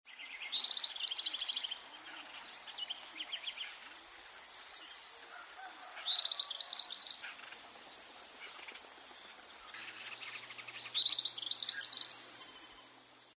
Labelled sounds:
Tropical Kingbird (Tyrannus melancholicus)
- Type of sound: song
- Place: El Rama, Nicaragua
- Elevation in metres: 0